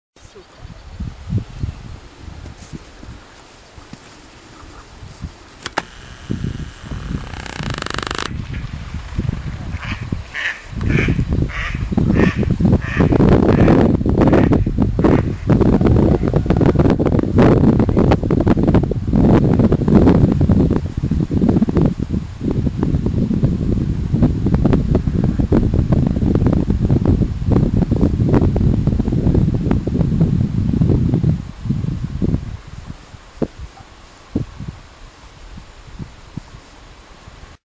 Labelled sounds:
Mallard (Anas platyrhynchos)
- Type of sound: flight call
- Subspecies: platyrhynchos
- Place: Toky, Pidvolochys'kyi district, Ternopil's'ka oblast, Ukraine
- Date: 2018-03-24 13:55